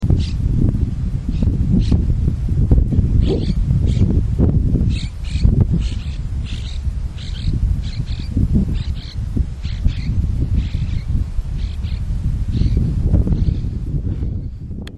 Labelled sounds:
Monk Parakeet (Myiopsitta monachus)
- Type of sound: call
- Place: Banhado do Maçarico region, Rio Grande, Rio Grande do Sul, Brazil
- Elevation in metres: 3
- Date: 2011-05-22 17:00
- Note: Group in flight; near eucalyptus grove in grassland-wetland mosaic